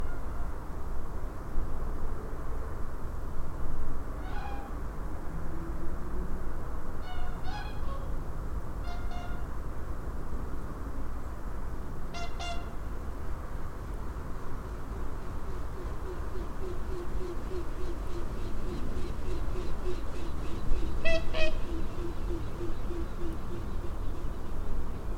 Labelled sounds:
Whooper Swan (Cygnus cygnus)
- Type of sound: Wing-beats, nocturnal flight call
- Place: Middleton, Manchester, Greater Manchester, England, United Kingdom
- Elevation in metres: 90
- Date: 2021-10-15 00:30
- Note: Sound recorded in back garden using TASCAM >DR-05 with parabolic dish. Original recording in WAV format has been extracted from a longer recording made and converted to mp3 format using Audacity. No other adjustments were made to the recording. The birds flew sufficiently low for the wing-beats to have been recorded